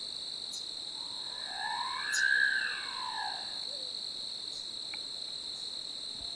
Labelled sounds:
Wattled Guan (Aburria aburri)
- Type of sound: song
- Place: Yanayacu Biol. Stat., Cosanga, Provincia de Napo, Ecuador
- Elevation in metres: 2100
- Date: 2009-11-26 05:00